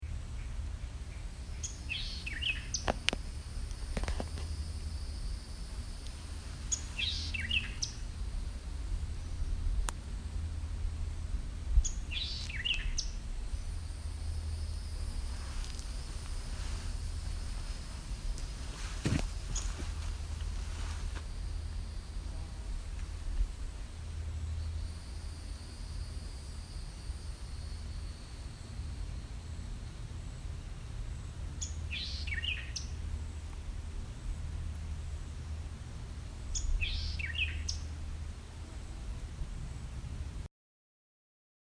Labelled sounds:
White-eyed Vireo (Vireo griseus)
- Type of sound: call, song
- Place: Florida (near DeLand), Volusia County, Florida, United States
- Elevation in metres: 0
- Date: 2017-05-08 15:30
- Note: Taken using VoiceMemo on iPhone7. Recording clipped and amplified via GarageBand. Bird hopping around in Live Oak and Sawtooth Palmetto. Seen, but only briefly. Mid-afternoon, low 80s, clear skies, no to light wind. Recorded at Hontoon Island SP